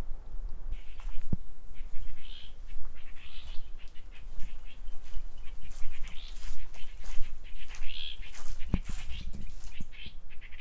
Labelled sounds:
Cape Batis (Batis capensis)